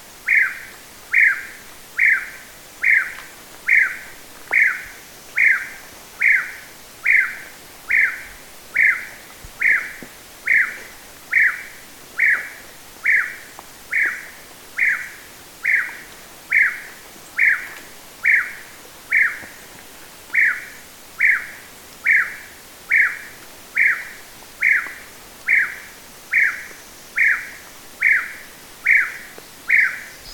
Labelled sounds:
Tawny-breasted Tinamou (Nothocercus julius)
- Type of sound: song